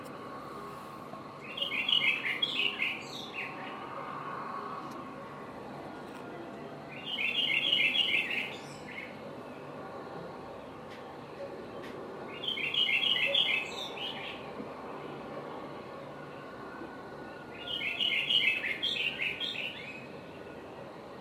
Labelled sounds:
Karoo Thrush (Turdus smithi)
- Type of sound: song
- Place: Bronkhorstspruit (near Shere), Pretoria, Gauteng, South Africa
- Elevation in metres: 1400
- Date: 2017-11-20 05:00